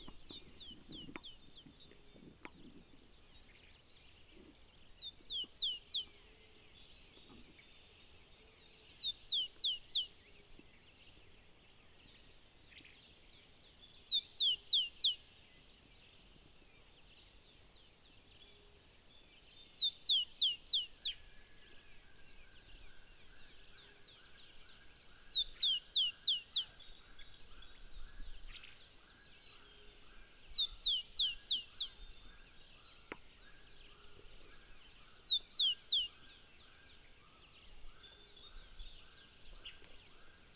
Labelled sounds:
Rufous-collared Sparrow (Zonotrichia capensis)
- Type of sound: song
- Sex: male
- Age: adult
- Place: Urubici, Santa Catarina, Brazil
- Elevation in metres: 1400
- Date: 2021-12-20 05:22